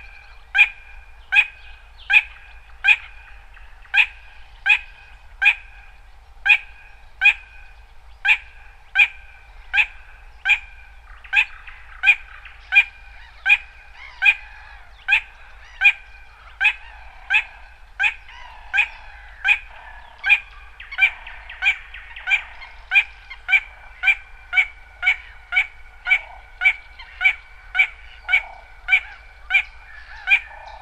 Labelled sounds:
Little Crake (Zapornia parva)
- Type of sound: song